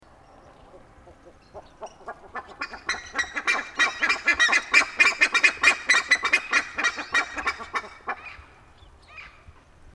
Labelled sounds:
Buff-necked Ibis (Theristicus caudatus)
- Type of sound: call
- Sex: female, male
- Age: adult
- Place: Urupema. Pousada Rio dos Touros, Santa Catarina, Brazil
- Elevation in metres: 1400
- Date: 2022-05-14 09:30